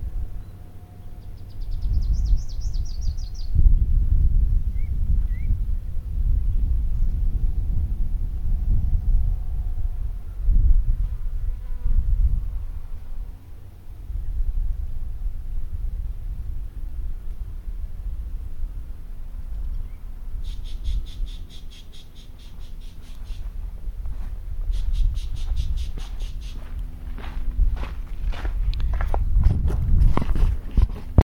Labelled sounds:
Rufous-capped Warbler (Basileuterus rufifrons)
- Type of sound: song